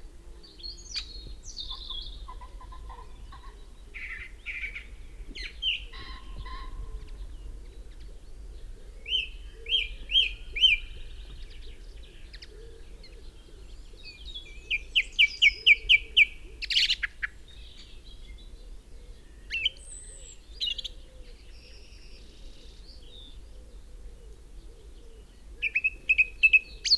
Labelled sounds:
Song Thrush (Turdus philomelos)
- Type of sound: song